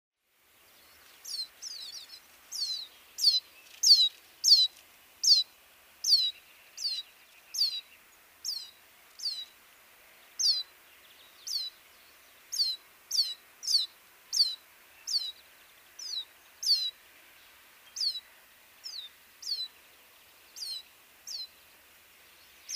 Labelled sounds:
Lesser Goldfinch (Spinus psaltria)
- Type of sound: call
- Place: Bird and Butterfly Garden, Tijuana River Valley Regional Park, San Diego Co, California, United States
- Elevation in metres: 10
- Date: 2011-06-11 11:14